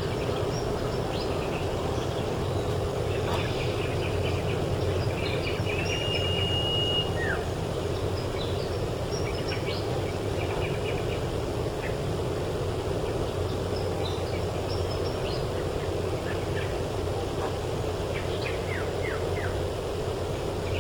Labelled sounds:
Common Iora (Aegithina tiphia)
- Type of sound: song